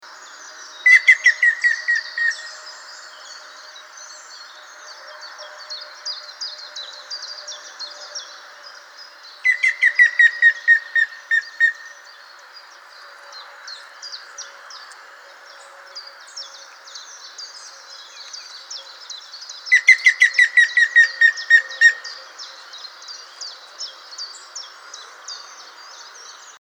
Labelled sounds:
Grey-headed Woodpecker (Picus canus)
- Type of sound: song
- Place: Zoniënwoud, Watermaal-Bosvoorde, Belgium
- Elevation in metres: 110
- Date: 2017-03-24